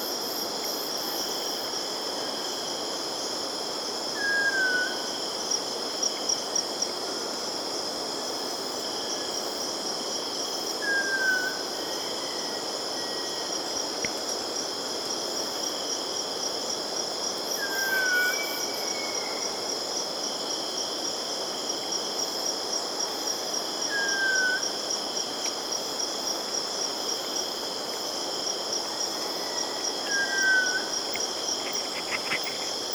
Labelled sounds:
Blyth's Frogmouth (Batrachostomus affinis)
- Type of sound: call